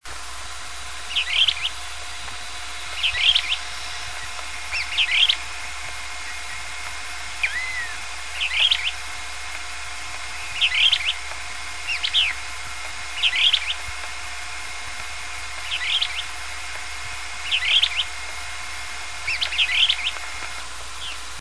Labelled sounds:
Large Elaenia (Elaenia spectabilis)
- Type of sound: song
- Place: Icapuí, Ceará State, Brazil
- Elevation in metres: 30
- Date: 2003-07-03 05:10
- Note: morning song (voz da madrugada)